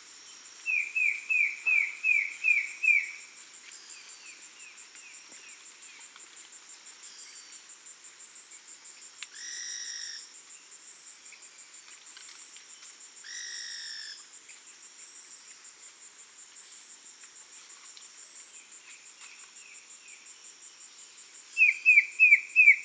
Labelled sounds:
Black-headed Antbird (Percnostola rufifrons)
- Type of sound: song